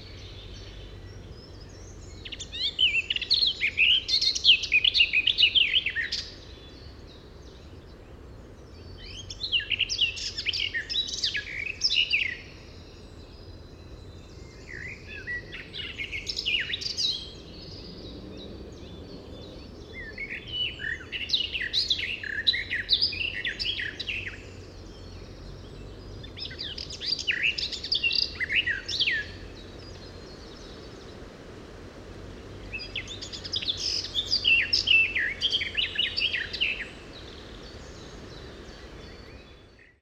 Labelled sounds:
Garden Warbler (Sylvia borin)
- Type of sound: song